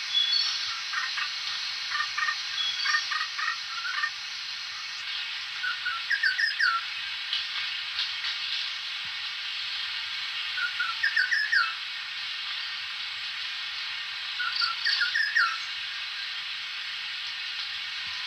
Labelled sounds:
Black-capped Bulbul (Rubigula melanicterus)